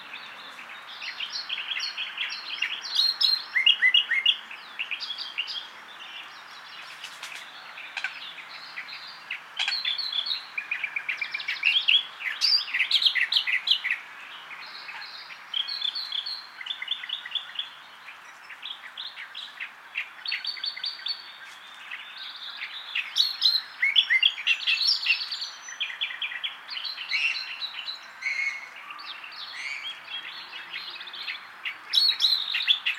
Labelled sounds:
Australian Reed Warbler (Acrocephalus australis)
- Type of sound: song